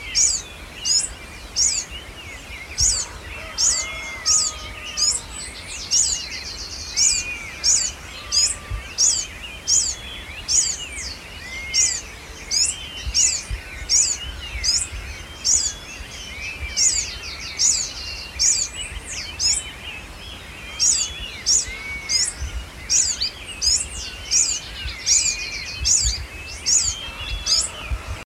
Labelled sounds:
Rufous-chested Tanager (Thlypopsis ornata)
- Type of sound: dawn song